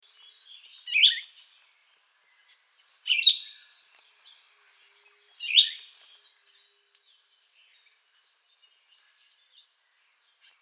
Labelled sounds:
Plumbeous Vireo (Vireo plumbeus)
- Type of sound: song
- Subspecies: plumbeus
- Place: Reserva Ecológica Sierra de San Juan--La Noria, Nayarit, Mexico
- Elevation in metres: 1300
- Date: 2019-04-26 08:39
- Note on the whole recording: singing with another one nearby in the subcanopy of oaks, 10 m up